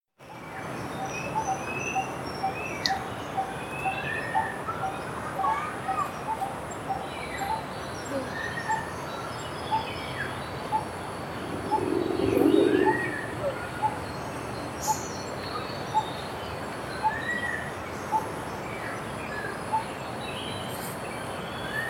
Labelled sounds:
Coppersmith Barbet (Psilopogon haemacephalus)
- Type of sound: call
- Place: Bogor Botanic Gardens, Java, Indonesia
- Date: 2018-02-25 09:27